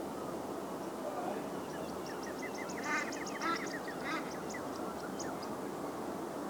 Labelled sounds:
Common Shelduck (Tadorna tadorna)
- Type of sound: call, flight call, nocturnal flight call
- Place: Knott End-on-Sea, Fylde, Lancashire, England, United Kingdom
- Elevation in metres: 0
- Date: 2021-03-15 20:50